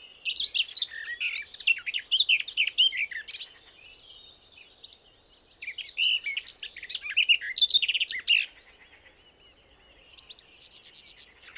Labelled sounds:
Garden Warbler (Sylvia borin)
- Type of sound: song